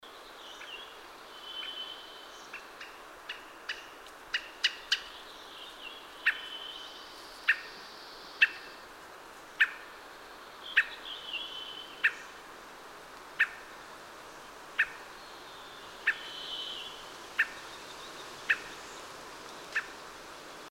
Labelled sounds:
Black-throated Thrush (Turdus atrogularis)
- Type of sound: alarm call
- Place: Mal. Emel, R. Podcherem, rayon Vuktyl, Komi, Russian Federation
- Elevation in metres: 280
- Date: 2004-06-21 04:00
- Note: Old growth conifer forest. The pair was alarmed because of the close presence of Pine Marten